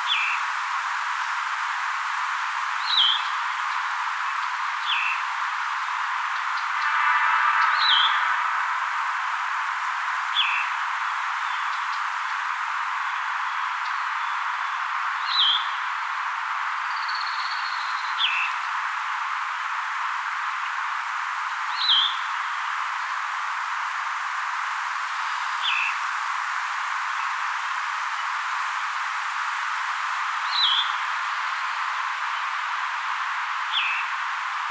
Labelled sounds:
Yellow-throated Vireo (Vireo flavifrons)
- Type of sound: song